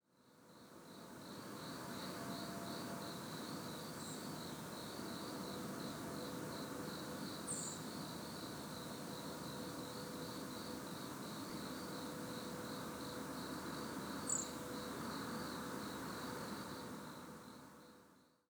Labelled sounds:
Pale Thrush (Turdus pallidus)
- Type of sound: call, nocturnal flight call
- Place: Tianlin Community, Shanghai, China
- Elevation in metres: 10
- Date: 2022-11-01 04:25